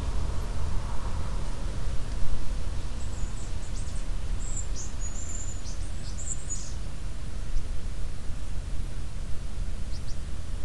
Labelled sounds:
Dusky Grasswren (Amytornis purnelli)